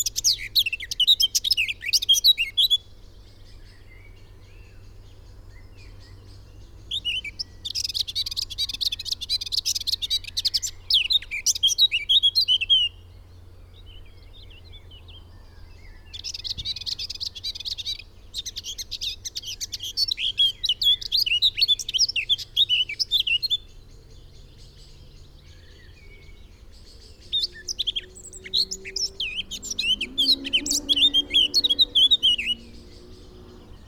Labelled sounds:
Eurasian Blackcap (Sylvia atricapilla)
- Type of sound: song